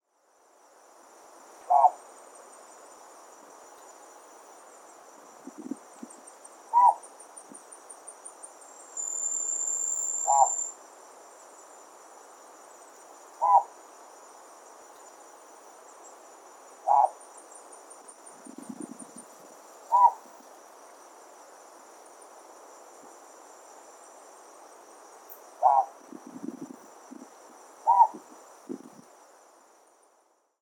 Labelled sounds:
Mantanani Scops Owl (Otus mantananensis)
- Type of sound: duet
- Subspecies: mantananensis
- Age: adult
- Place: Kampong Mantanani, Sabah, Malaysia
- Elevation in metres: 0
- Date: 2023-10-31 18:30